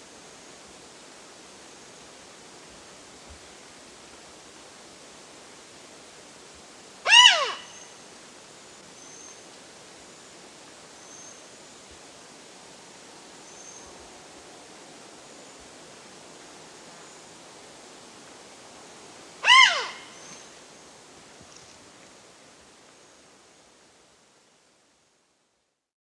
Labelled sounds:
Guianan Cock-of-the-rock (Rupicola rupicola)
- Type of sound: call